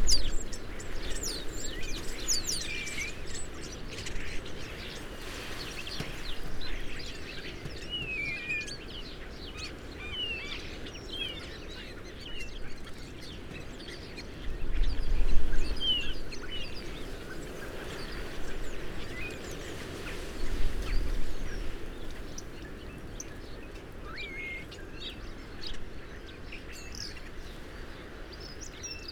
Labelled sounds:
Common Starling (Sturnus vulgaris)
- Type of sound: call